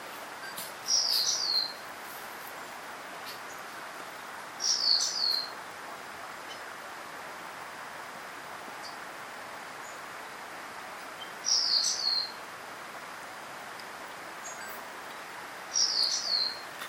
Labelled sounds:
Purple-throated Euphonia (Euphonia chlorotica)
- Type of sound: call, song
- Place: Santa Rita do Novo Destino, Goiás, Chácara Jayrson, Brazil
- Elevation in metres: 500
- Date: 2022-06-04 8:16